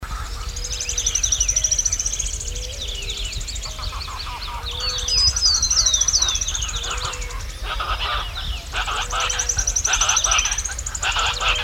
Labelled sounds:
Stripe-crowned Spinetail (Cranioleuca pyrrhophia)
- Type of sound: song
- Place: Santiago del Estero: Destacamento El Guayacán, PN Copo, Argentina
- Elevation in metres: 180
- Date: 2021-11-15 06:39